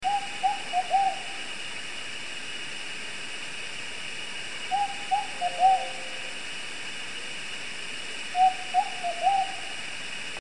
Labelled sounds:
Short-billed Pigeon (Patagioenas nigrirostris)
- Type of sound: song
- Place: Near La Gamba, Puntarenas, Costa Rica
- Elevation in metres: 80
- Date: 2019-02-11